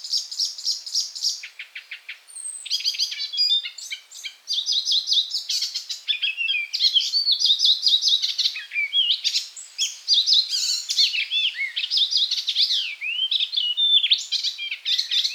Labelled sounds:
Icterine Warbler (Hippolais icterina)